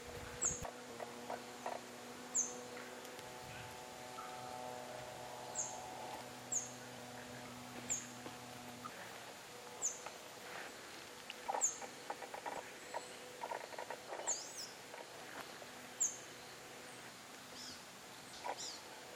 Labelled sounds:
Red-legged Honeycreeper (Cyanerpes cyaneus)
- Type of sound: call
- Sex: male
- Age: adult
- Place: Porto Franco, Maranhão Ecopousada Brasil, Brazil
- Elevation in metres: 280
- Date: 2022-12-01 10:17
- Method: in the hand